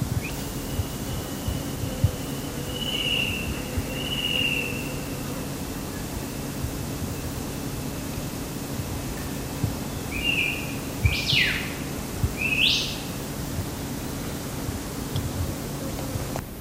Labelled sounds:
Black-faced Monarch (Monarcha melanopsis)
- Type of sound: song